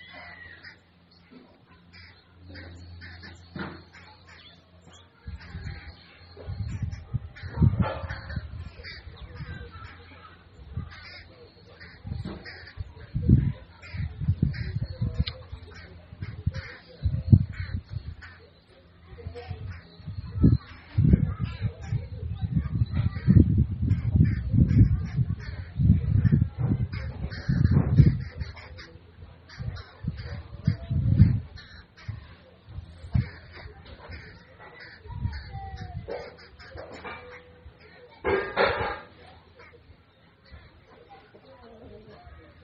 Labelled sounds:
Arrow-marked Babbler (Turdoides jardineii)
- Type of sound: begging call